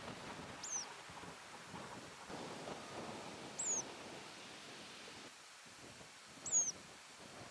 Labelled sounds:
Red-throated Pipit (Anthus cervinus)
- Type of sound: flight call
- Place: Arrondissement de Cherbourg (near Vicq-sur-Mer), Manche, Normandy, France
- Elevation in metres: 0
- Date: 2022-11-10 15:00